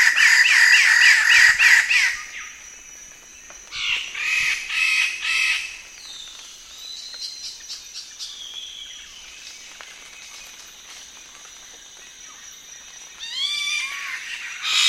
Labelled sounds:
Standardwing (Semioptera wallacii)